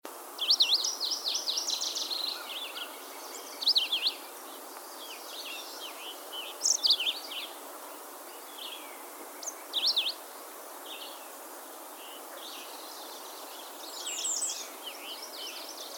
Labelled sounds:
Philadelphia Vireo (Vireo philadelphicus)
- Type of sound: song
- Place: Ithaca, Tompkins County, New York, United States
- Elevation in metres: 220
- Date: 2005-05-27 09:00
- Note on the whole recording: Natural song from a bird about 7-8m up in a Black Willow near a pond at edge of mostly deciduous forest. While singing, it was actively foraging, gleaning insects off the underside of branches, as well as two hover-gleaning maneuvers